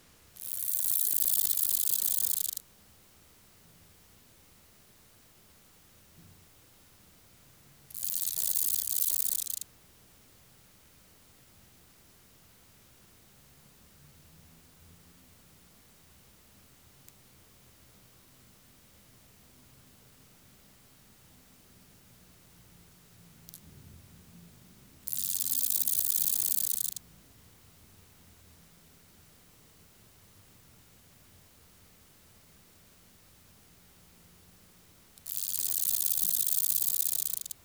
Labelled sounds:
Long-winged Conehead (Conocephalus fuscus)
- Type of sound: calling song
- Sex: male
- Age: adult
- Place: Ooipolder Nijmegen, Netherlands
- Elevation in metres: 10
- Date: 1993-09-13
- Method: studio recording
- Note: m, roep, kort, 22,6°C, setting:10